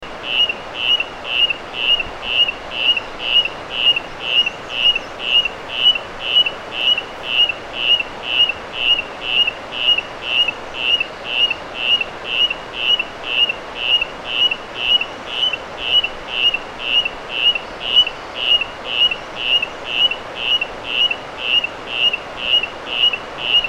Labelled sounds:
Sichuan Bush Warbler (Locustella chengi)
- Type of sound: song
- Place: location in Changqing nature reserve, Shaanxi, China
- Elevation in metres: 1800
- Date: 2012-06-24 09:00